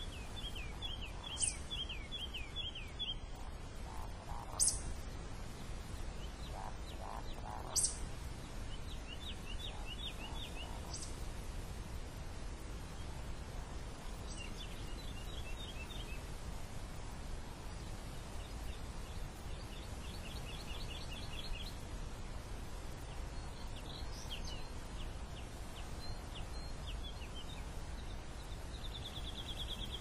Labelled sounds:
Woodlark (Lullula arborea)
- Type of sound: song